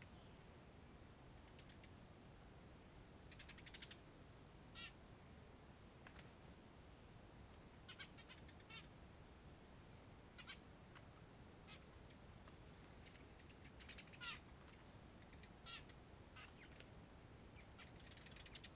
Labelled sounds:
Eurasian Tree Sparrow (Passer montanus)